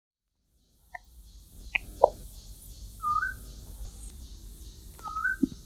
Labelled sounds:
Short-tailed Nighthawk (Lurocalis semitorquatus)
- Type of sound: call
- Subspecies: nattererii
- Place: Samambaia - UFG, Brazil
- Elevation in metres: 750
- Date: 2017-12-09 18:30